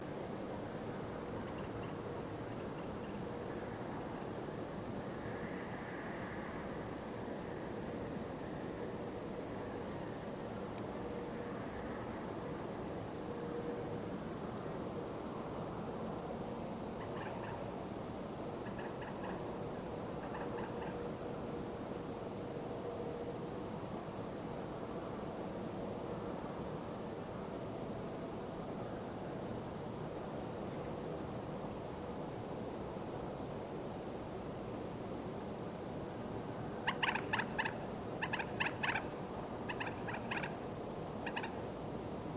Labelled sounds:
Common Moorhen (Gallinula chloropus)
- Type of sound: flight call
- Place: Driel, Overbetuwe, Gelderland, Netherlands
- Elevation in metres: 10
- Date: 2017-03-13 04:30